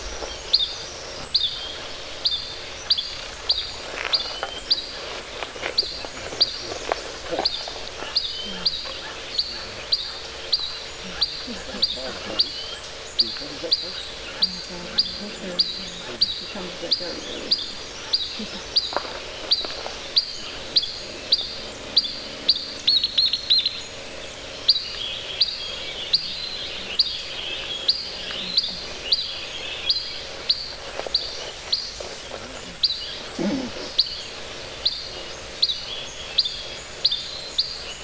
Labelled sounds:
Black-capped Flycatcher (Empidonax atriceps)
- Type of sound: song
- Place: Bajo Gloria, Genesis II Natural Area, Costa Rica
- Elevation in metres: 2300
- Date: 1992-03-23 06:00